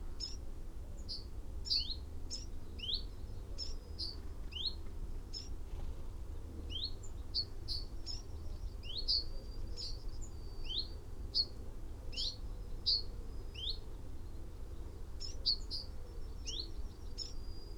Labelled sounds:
Common Chiffchaff (Phylloscopus collybita)